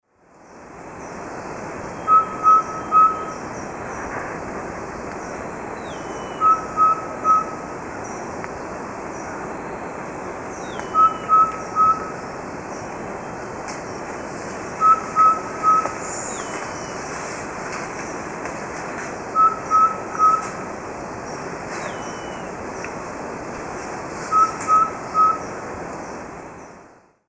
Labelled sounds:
Subtropical Pygmy Owl (Glaucidium parkeri)
- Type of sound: song
- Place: Napo: Volcán Sumaco, Ecuador
- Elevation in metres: 1700
- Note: Moore et al. 2013: Bird Sounds of Ecuador DVD 20 minutes after playback